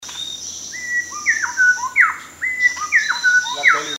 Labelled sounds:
Black-bellied Wren (Pheugopedius fasciatoventris)
- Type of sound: song
- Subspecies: melanogaster
- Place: Carara National Park, Puntarenas Province, Costa Rica
- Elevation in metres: 20
- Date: 2014-01-19 09:30